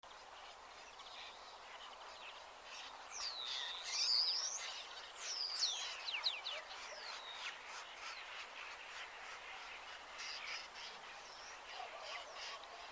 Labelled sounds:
Spotless Starling (Sturnus unicolor)
- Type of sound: song
- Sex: male
- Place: espartinas, sevilla, andalucía, Spain
- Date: 2017-03-18